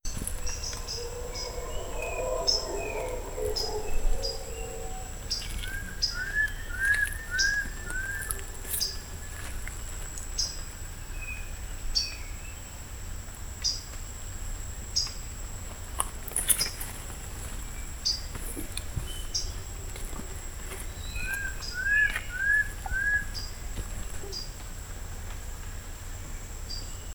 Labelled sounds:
Northern Waterthrush (Parkesia noveboracensis)
- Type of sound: call
- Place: Pipeline Road, Soberania National Park, Panama
- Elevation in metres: 70
- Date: 2017-10-03 06:59
- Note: Recording was noise-reduced to minimize noise from rain and then normalized to -6 dB